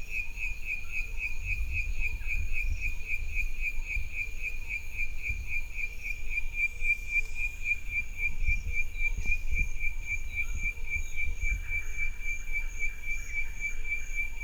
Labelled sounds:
Olive-green Camaroptera (Camaroptera chloronota)
- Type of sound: song